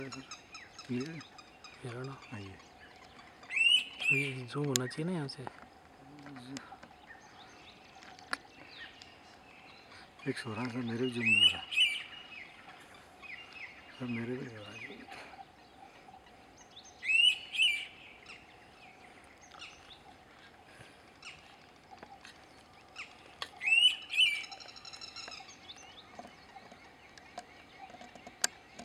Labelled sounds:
Indian Pitta (Pitta brachyura)
- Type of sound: call
- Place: Jhalana Forest Area, Jaipur, Rajasthan, India
- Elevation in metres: 420
- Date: 2013-06-21 19:00
- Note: Some background sound includes my voice...!